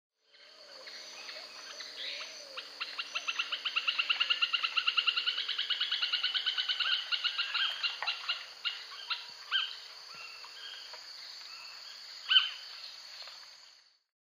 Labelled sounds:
Plain-crowned Spinetail (Synallaxis gujanensis)
- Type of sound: call
- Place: Caño La Rompida, Vichada, Colombia
- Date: 2021-11-21 17:00